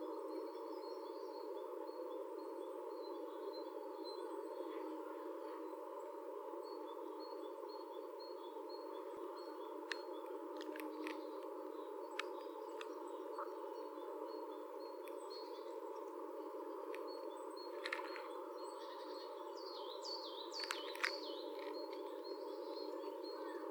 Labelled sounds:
Coal Tit (Periparus ater)
- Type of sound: song